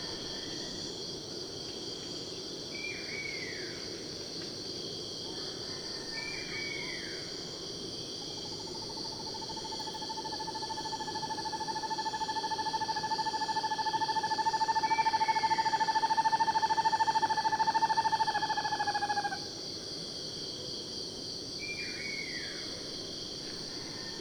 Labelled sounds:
Asian Barred Owlet (Glaucidium cuculoides)
- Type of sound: song